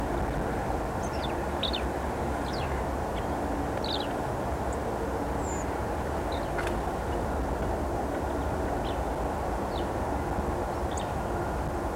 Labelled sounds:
Little Bunting (Emberiza pusilla)
- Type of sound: flight call
- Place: Bouvines, Nord, Hauts-de-France, France
- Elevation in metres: 50
- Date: 2019-10-24 09:31
- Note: To be confirmed. 3 calls. Not seen and not heard, but recorded within the bird migration